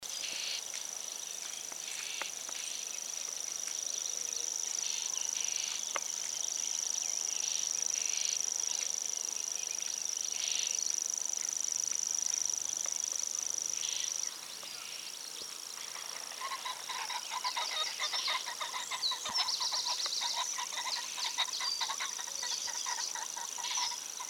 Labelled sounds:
Common Grasshopper Warbler (Locustella naevia)
- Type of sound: song
- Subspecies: naevia
- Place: Wicken Fen, Cambridgeshire, England, United Kingdom
- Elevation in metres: 0
- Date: 2019-07-26 06:15